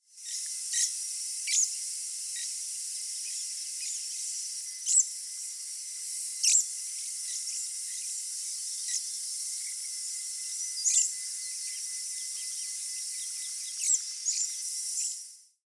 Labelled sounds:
Little Lorikeet (Parvipsitta pusilla)
- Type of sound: call
- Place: Julatten, Mareeba Shire, Queensland, Australia
- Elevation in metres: 460
- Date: 2020-01-16 10:00